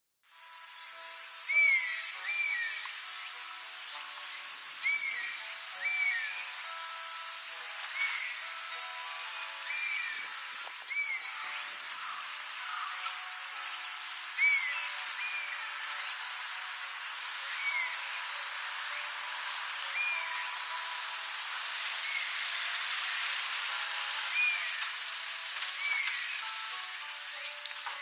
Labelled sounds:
Crested Honey Buzzard (Pernis ptilorhynchus)
- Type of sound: call
- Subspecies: orientalis
- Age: adult
- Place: Morioka Zoological Park ZOOMO, Morioka City, Iwate Prefecture, Japan
- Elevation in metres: 260
- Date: 2021-08-24 13:55
- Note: Extracted from a video obtained by a zoo staff. Wild individual soaring and calling above the zoo. Two individuals were calling each other and one of them was captured by the video. Continuation of XC675438